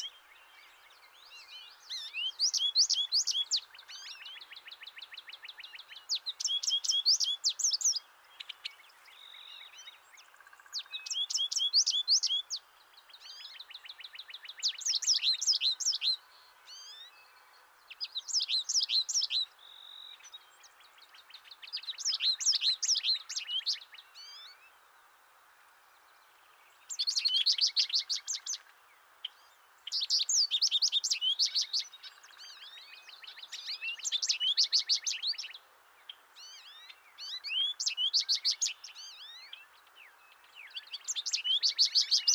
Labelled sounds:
American Goldfinch (Spinus tristis)